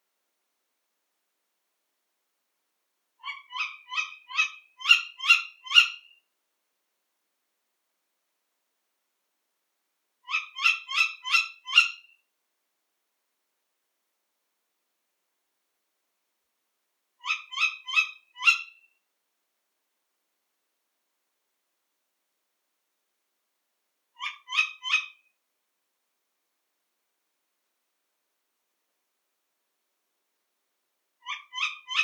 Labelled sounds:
Tawny Owl (Strix aluco)
- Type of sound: call